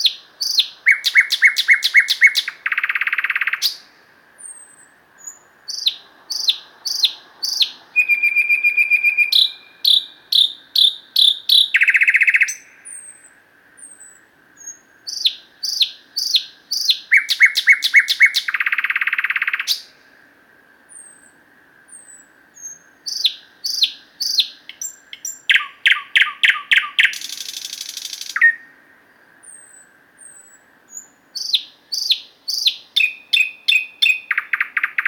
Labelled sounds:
Thrush Nightingale (Luscinia luscinia)
- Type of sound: song